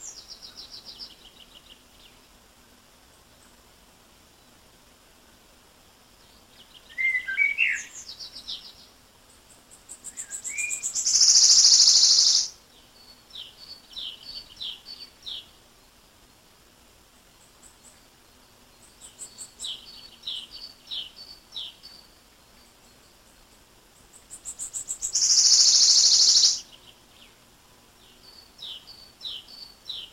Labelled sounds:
Wood Warbler (Phylloscopus sibilatrix)